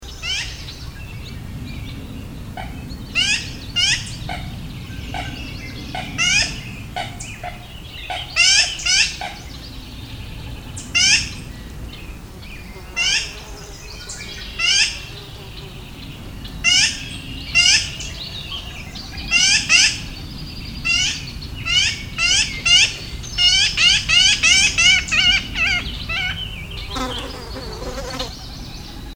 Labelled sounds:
Black-billed Magpie (Pica hudsonia)
- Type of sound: call
- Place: 3 km south of Fishing Lake, SK, Canada
- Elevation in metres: 3
- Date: 2013-06-17 12:06
- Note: Recorded on a Marantz PMD661 recorder using a Sennheiser ME62 microphone